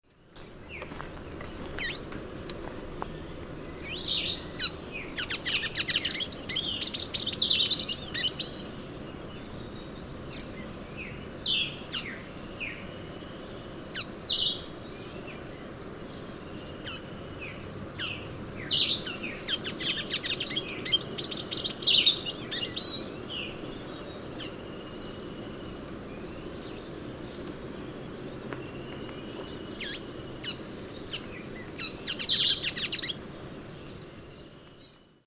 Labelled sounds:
Blue-grey Tanager (Thraupis episcopus)
- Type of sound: call, song
- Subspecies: quaesita
- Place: Guayas: La Rinconada, Ecuador
- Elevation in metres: 170